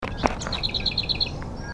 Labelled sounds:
Lesser Whitethroat (Curruca curruca)
- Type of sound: song
- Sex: male
- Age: adult
- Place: De Muy (near De Cocksdorp), Texel, Noord-Holland, Netherlands
- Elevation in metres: 0
- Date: 2021-05-07 09:30